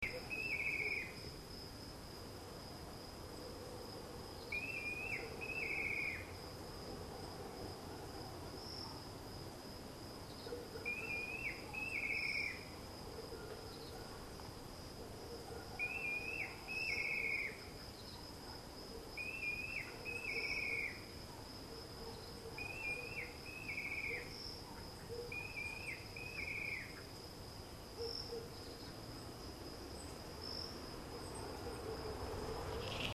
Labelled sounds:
Montane Nightjar (Caprimulgus poliocephalus)
- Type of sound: song
- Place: Nyari, Nairobi, Kenya
- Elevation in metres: 1742
- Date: 2012-02-22